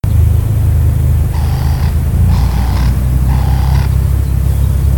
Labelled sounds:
Ring-necked Dove (Streptopelia capicola)
- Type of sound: call
- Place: Stellenbosch, Cape Winelands, Western Cape, South Africa
- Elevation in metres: 130
- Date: 2016-02-18 08:30
- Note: This call was recorded on a farm near Somerset West on 18 Feb 2016